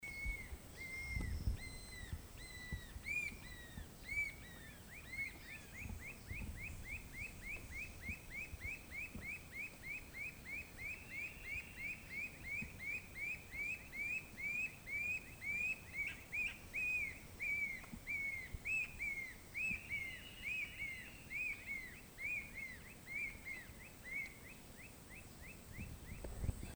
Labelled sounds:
Black-breasted Puffbird (Notharchus pectoralis)
- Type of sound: song
- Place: 30km SE San Lorenzo, Esmeraldas, Ecuador
- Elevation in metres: 120
- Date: 1997-07-26 09:05
- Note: Natural song duet from pair (start cut off). Cut-over woodland with taller trees mixed, thick understory